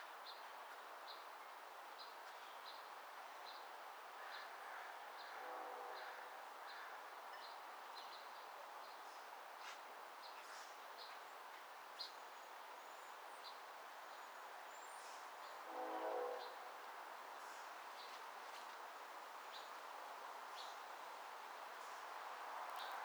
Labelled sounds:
California Scrub Jay (Aphelocoma californica)
- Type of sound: call
- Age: adult
- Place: 2310 North Wygant Street, North Portland, Multnomah County, Oregon, United States
- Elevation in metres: 60
- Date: 2021-09-05 18:57